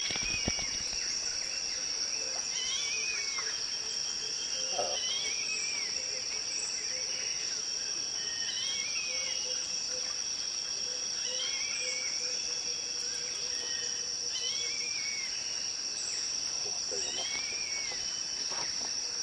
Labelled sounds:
Honeyguide Greenbul (Baeopogon indicator)
- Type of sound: call
- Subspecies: leucurus
- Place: Kakum NP (walkway), Ghana
- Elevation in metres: 220
- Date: 2017-11-24 06:18